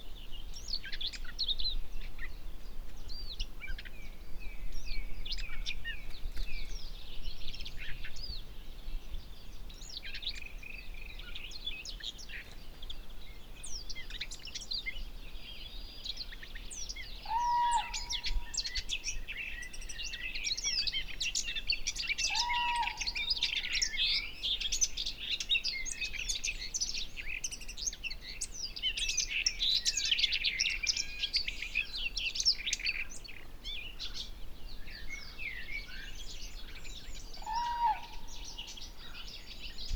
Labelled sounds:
Common Whitethroat (Curruca communis)
- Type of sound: subsong